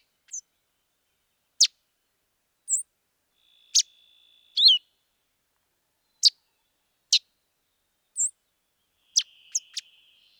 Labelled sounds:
Sooty Fox Sparrow (Passerella unalaschcensis)